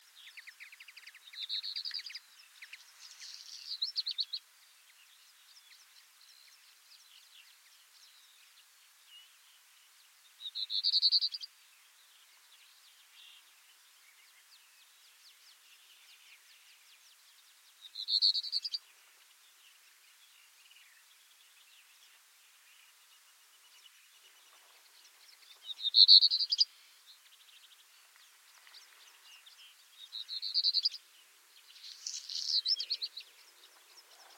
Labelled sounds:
Black Redstart (Phoenicurus ochruros)
- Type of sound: song
- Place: Parco Naturale Regionale della Lessinia, Province of Verona, Veneto, Italy
- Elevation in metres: 1600
- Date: 2013-05-12 06:30